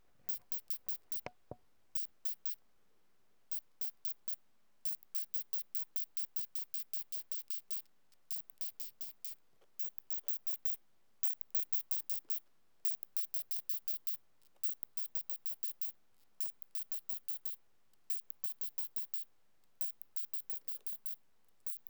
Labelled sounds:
Cozia Plump Bush-cricket (Isophya harzi)
- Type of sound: calling song
- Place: Mount Cozia, clearing at foot of Cozia Mountain, 2013-07-14 loc.1, Romania
- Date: 2013-07-17 21:49